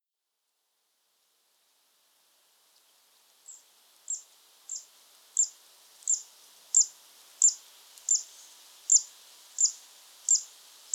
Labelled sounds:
Zitting Cisticola (Cisticola juncidis)
- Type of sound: song
- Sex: male
- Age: adult
- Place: Waterrijk-oost, Netherlands
- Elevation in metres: 10
- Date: 2021-06-18 17:39